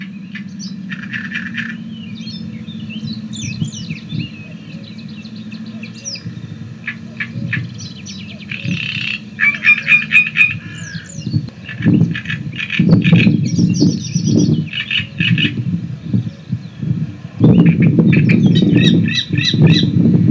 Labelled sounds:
Great Reed Warbler (Acrocephalus arundinaceus)
- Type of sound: song
- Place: Pontorson, Manche, Normandie, France
- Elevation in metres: 10
- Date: 2015-05-23 09:00
- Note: Migrateur - chanteur présent pendant quelques jours dans une petite roselière du parking du Mont-Saint-Michel